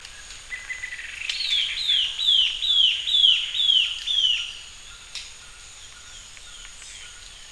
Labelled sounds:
Dusky-capped Woodcreeper (Lepidocolaptes fuscicapillus)
- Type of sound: song
- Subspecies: layardi
- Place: Rio Cristalino Jungle Lodge, Mato Grosso, Brazil
- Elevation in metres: 200
- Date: 2005-07-23 10:00
- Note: ID certainty 100%. (Archiv. tape 373 side B track 37 seq. A)